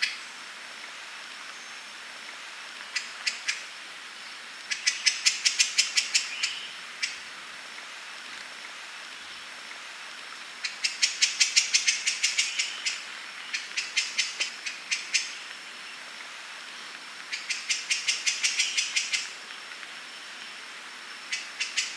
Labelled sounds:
Red-crowned Ant Tanager (Habia rubica)